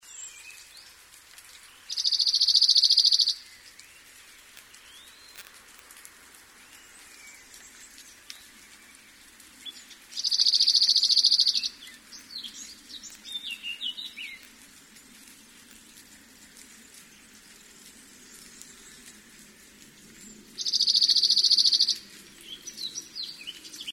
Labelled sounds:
Cirl Bunting (Emberiza cirlus)
- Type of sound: song
- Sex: male
- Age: adult
- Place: Sassari, Provincia di Sassari, Sardegna, Italy
- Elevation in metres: 60
- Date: 2023-04-02 11:00